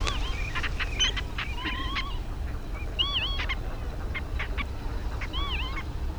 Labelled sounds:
Ruff (Calidris pugnax)
- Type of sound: flight call
- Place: Arrondissement du Blanc (near Saint-Michel-en-Brenne), Indre, Centre-Val de Loire, France
- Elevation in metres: 90
- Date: 2023-11-25 18:10